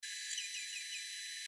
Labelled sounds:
Common Greenshank (Tringa nebularia)
- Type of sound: flight call
- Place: Lommel, Limburg, Vlaams Gewest, Belgium
- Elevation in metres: 40
- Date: 2015-08-16 10:30
- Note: opname telpost Kristallijn/Maatheide